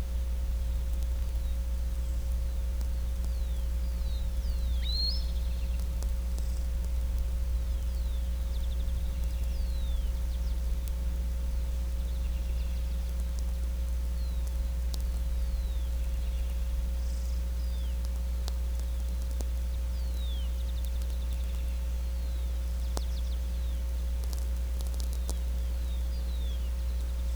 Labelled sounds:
Curve-billed Tinamou (Nothoprocta curvirostris)
- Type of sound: song